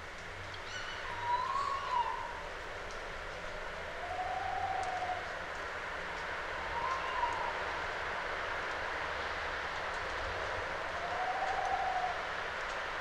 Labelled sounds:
Tawny Owl (Strix aluco)